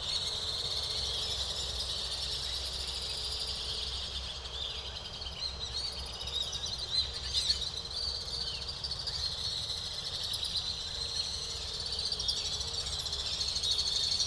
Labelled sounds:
Alpine Swift (Tachymarptis melba)